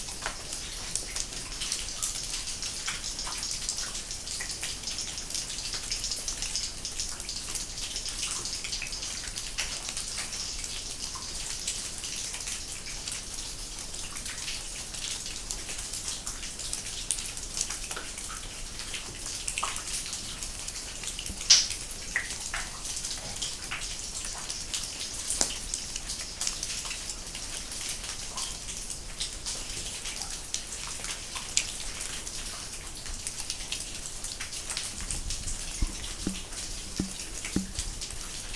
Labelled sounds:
White-rumped Swiftlet (Aerodramus spodiopygius)
- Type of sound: echolocation clicks